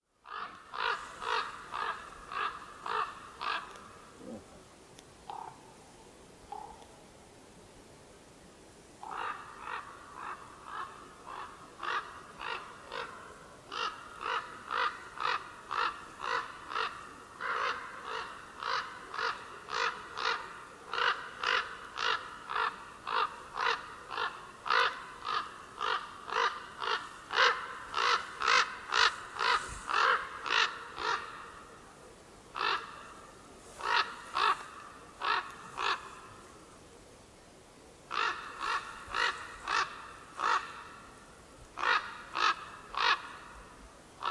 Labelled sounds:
Northern Raven (Corvus corax)
- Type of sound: alarm call, call
- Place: Gmina Twardogóra (near Gola Wielka), Oleśnica County, Lower Silesian Voivodeship, Poland
- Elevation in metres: 240
- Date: 2014-04-14 00:30
- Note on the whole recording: Bird frightened out of the nest